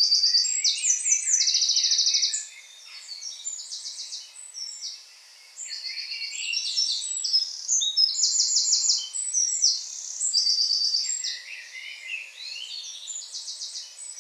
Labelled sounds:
Eurasian Wren (Troglodytes troglodytes)
- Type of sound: song